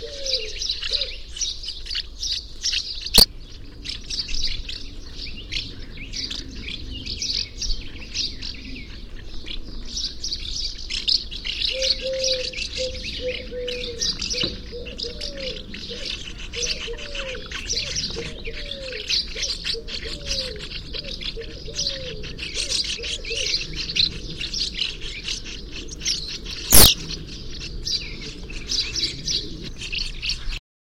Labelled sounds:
Eurasian Collared Dove (Streptopelia decaocto)
- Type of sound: song